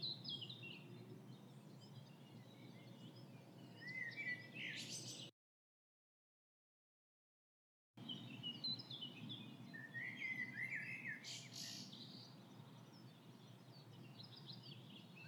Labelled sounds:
Common Blackbird (Turdus merula)
- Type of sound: song